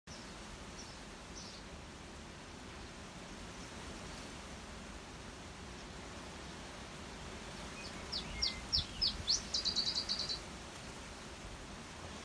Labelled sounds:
Iberian Chiffchaff (Phylloscopus ibericus)
- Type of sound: song
- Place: An Leithrinn Mhòr, Cataibh, Na Gaidhealtachd, Scotland, United Kingdom
- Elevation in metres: 10
- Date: 2019-05-17 08:00
- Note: Singing male, recorded as a rare vagrant